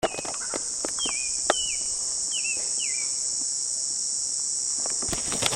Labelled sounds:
White-lined Honeyeater (Meliphaga albilineata)
- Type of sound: call
- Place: Kakadu, West Arnhem Shire, Northern Territory, Australia
- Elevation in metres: 50
- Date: 2013-10-28 07:30
- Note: The usual wild sweet call